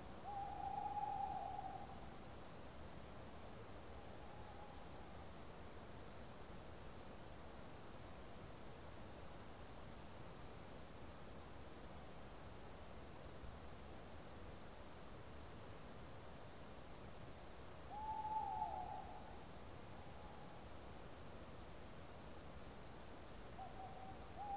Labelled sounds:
Tawny Owl (Strix aluco)
- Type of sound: song